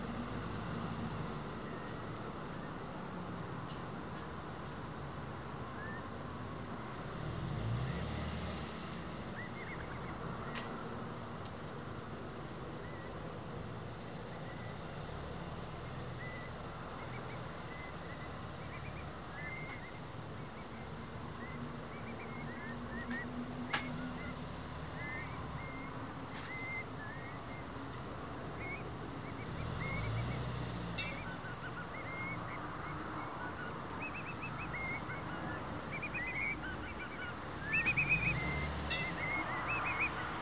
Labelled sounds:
Eurasian Whimbrel (Numenius phaeopus)
- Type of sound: nocturnal flight call
- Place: Hachmühlen, Niedersachsen, Germany
- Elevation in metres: 110
- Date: 2023-07-22 00:36